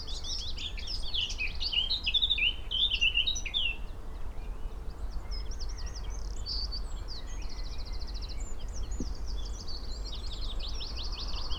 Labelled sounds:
Eurasian Blackcap (Sylvia atricapilla)
- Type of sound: song